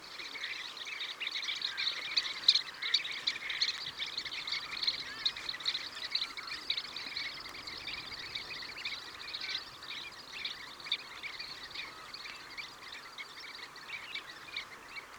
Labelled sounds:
Little Stint (Calidris minuta)
- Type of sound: flight call
- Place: Zavkhan, Uvs, Mongolia
- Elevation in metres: 1100
- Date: 2022-09-05 18:30